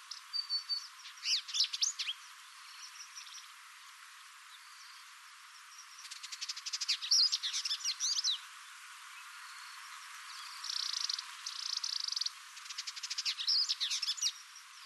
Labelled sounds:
Purple Indigobird (Vidua purpurascens)